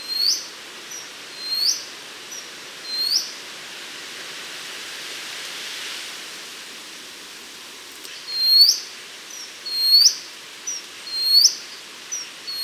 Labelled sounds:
Brazilian Laniisoma (Laniisoma elegans)
- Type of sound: song